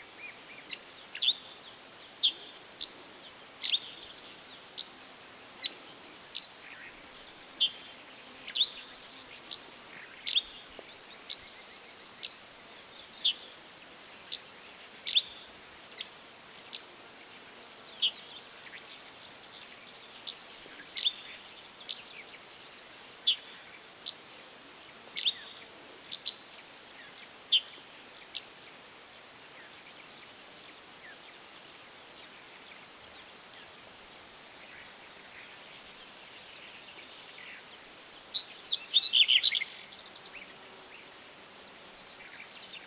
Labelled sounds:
Red-headed Bunting (Emberiza bruniceps)
- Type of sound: call